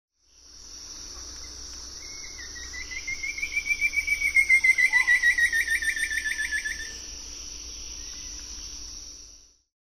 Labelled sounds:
Ivory-billed Woodcreeper (Xiphorhynchus flavigaster)
- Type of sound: song
- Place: PN Tikal, Petén, Guatemala
- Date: 2024-02-19 17:30